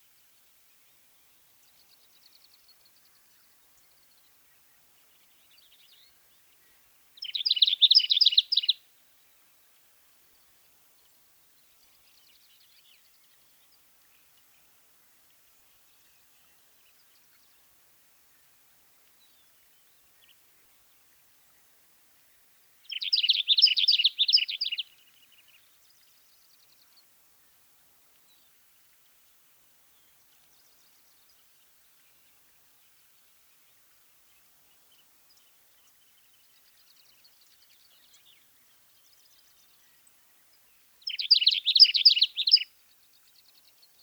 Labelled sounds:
Bell's Sparrow (Artemisiospiza belli)
- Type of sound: song